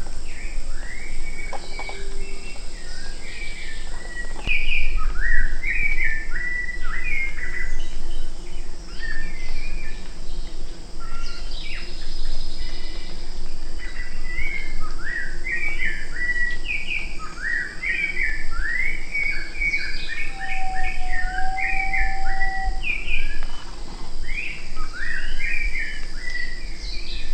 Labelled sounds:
Slaty-breasted Tinamou (Crypturellus boucardi)